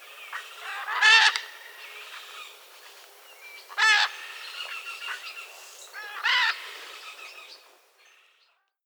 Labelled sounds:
Military Macaw (Ara militaris)
- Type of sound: flight call
- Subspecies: militaris
- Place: Wild Sumaco, Napo, Ecuador
- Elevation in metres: 1700
- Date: 2017-10-19 07:00